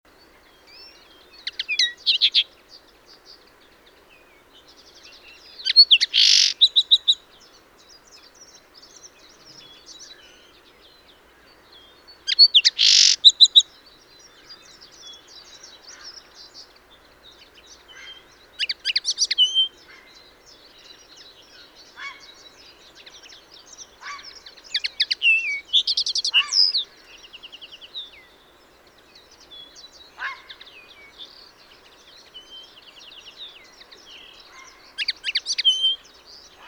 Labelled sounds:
Common Linnet (Linaria cannabina)
- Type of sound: song
- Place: Zwin, Knokke-Heist, West-Vlaanderen, Belgium
- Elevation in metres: 0
- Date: 2017-04-04